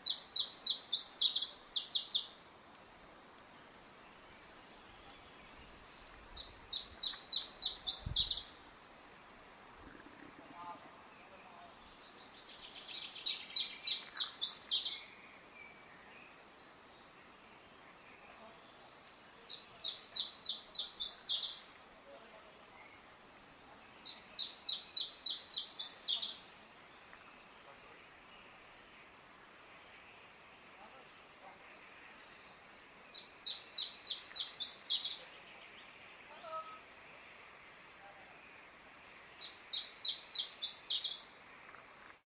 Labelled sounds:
Iberian Chiffchaff (Phylloscopus ibericus)
- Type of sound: song